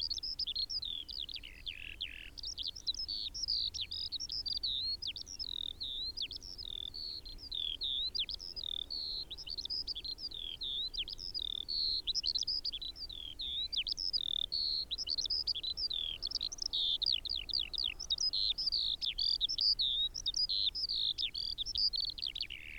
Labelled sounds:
Eurasian Skylark (Alauda arvensis)
- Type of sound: song